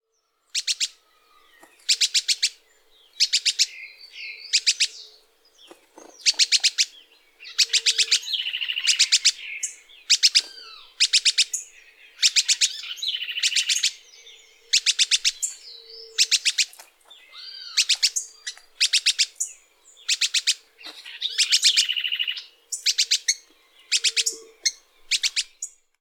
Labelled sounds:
Spix's Spinetail (Synallaxis spixi)
- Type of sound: alarm call
- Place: Doutor Maurício Cardoso, Rio Grande do Sul, Brazil
- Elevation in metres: 200
- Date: 2023-10-14 08:00